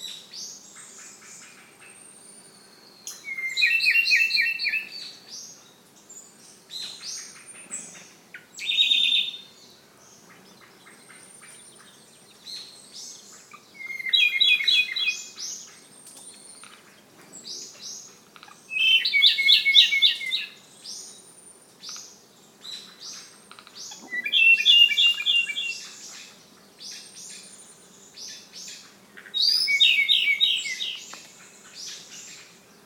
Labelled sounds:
Ryukyu Robin (Larvivora komadori)
- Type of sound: song